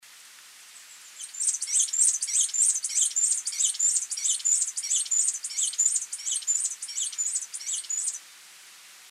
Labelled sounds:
Scarlet-bellied Mountain Tanager (Anisognathus igniventris)
- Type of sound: song
- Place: Corani, Chapare, Cochabamba, Bolivia
- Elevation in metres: 3300
- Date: 2021-02-23 17:20
- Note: DCB 829-4